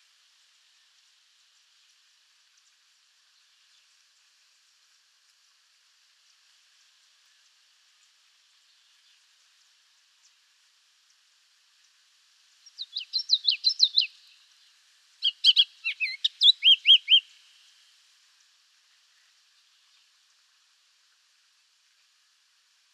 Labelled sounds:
Common Yellowthroat (Geothlypis trichas)
- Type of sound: song